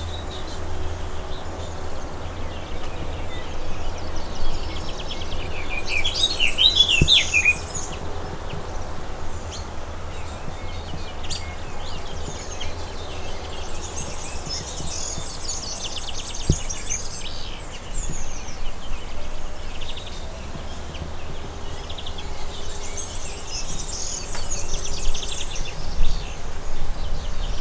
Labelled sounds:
European Serin (Serinus serinus)
- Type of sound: song